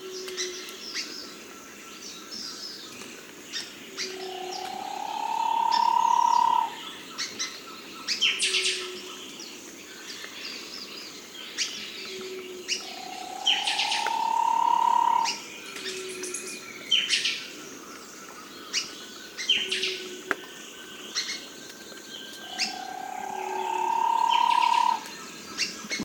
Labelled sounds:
White-breasted Tapaculo (Eleoscytalopus indigoticus)
- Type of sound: song